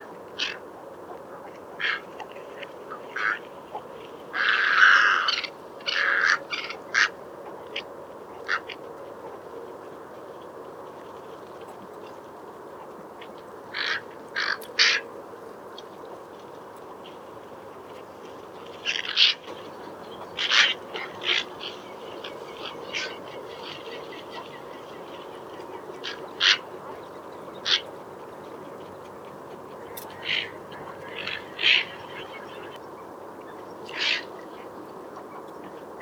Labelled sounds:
Western Cattle Egret (Bubulcus ibis)
- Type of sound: call
- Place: Braccagni, Grosseto, Italy
- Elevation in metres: 0
- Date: 2011-01-14 17:30